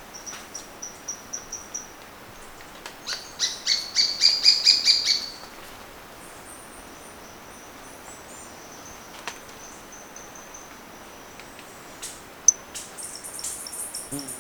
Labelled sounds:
Uniform Treehunter (Thripadectes ignobilis)
- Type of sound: song